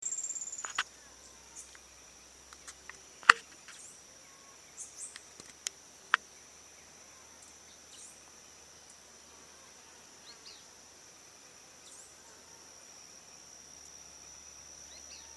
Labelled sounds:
Olivaceous Piculet (Picumnus olivaceus)
- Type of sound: song
- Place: Amalfi, Antioquia, Colombia
- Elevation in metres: 1600
- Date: 2016-03-12 08:00
- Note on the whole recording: Two individuals on tangled vegetation. Recording distance was 5 meters